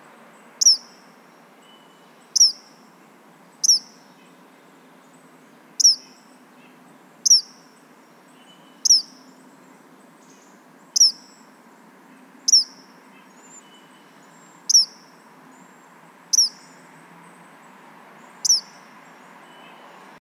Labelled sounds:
Eastern Kingbird (Tyrannus tyrannus)
- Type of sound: call